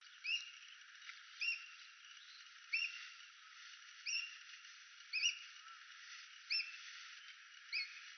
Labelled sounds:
Indian Spotted Eagle (Clanga hastata)
- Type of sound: call
- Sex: female
- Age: adult
- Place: Belagavi, Karnataka, India
- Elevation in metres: 750
- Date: 2015-04-22 08:30